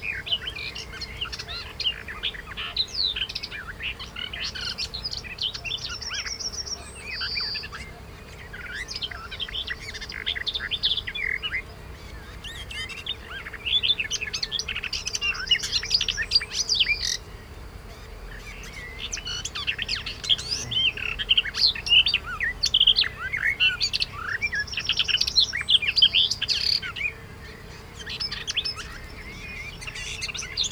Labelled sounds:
Garden Warbler (Sylvia borin)